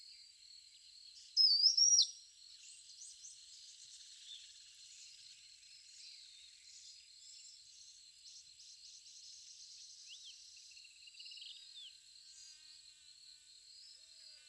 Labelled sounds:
Greenish Elaenia (Myiopagis viridicata)
- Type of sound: song
- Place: Guadalupe Hidalgo, Soledad Etla, Oaxaca, Mexico
- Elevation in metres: 1600
- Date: 2022-06-16 09:18